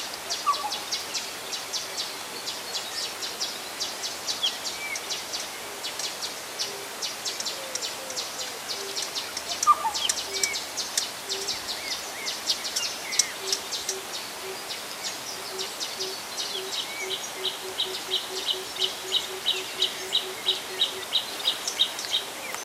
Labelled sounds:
Mountain Oriole (Oriolus percivali)
- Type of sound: song